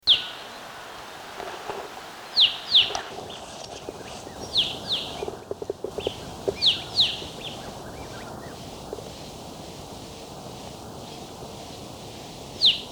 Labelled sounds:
Turquoise Jay (Cyanolyca turcosa)
- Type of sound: ? call
- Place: Ecuador